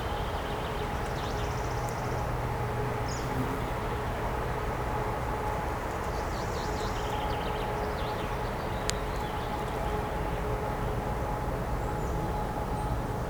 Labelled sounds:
Red-breasted Flycatcher (Ficedula parva)
- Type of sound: song